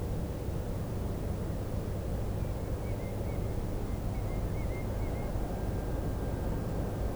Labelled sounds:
Common Greenshank (Tringa nebularia)
- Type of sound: nocturnal flight call
- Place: Gironès (near Salt), Girona, Catalunya, Spain
- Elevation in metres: 80
- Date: 2020-04-08 01:09